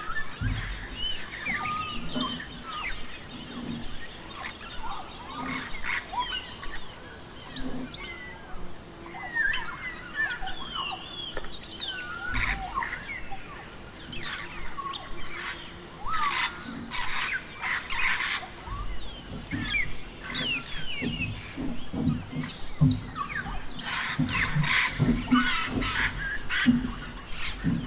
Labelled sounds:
Grey Parrot (Psittacus erithacus)
- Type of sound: song